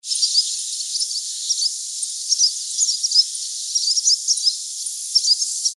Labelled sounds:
Barn Swallow (Hirundo rustica)
- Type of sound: song
- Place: Albufera Mar Chiquita, Buenos Aires, Argentina
- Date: 2006-01-28